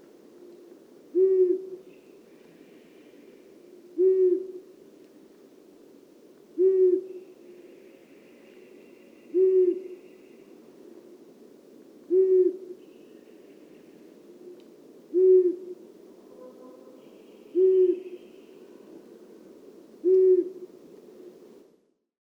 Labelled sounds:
Long-eared Owl (Asio otus)
- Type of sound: song